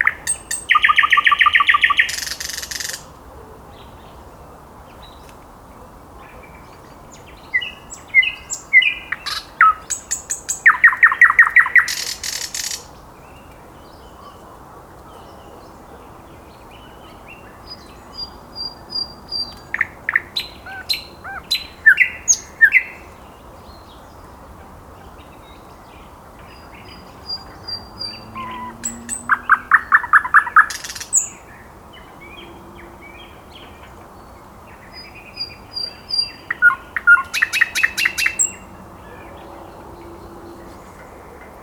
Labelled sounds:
Thrush Nightingale (Luscinia luscinia)
- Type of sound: song